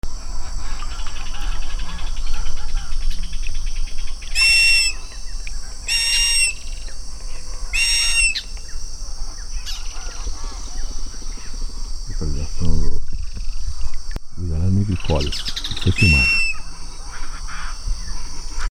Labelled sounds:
Black-collared Hawk (Busarellus nigricollis)
- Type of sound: song
- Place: Rio Claro region, Poconé, Mato Grosso, Brazil
- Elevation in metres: 120
- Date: 2009-05-14